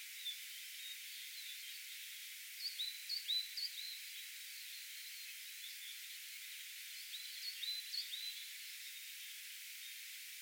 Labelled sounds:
Coal Tit (Periparus ater)
- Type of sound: song